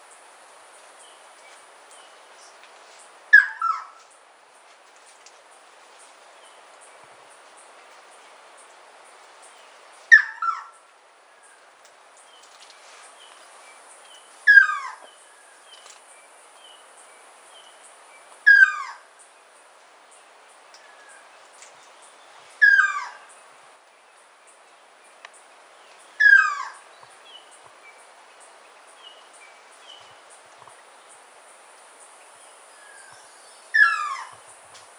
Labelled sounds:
Red-breasted Coua (Coua serriana)
- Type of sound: call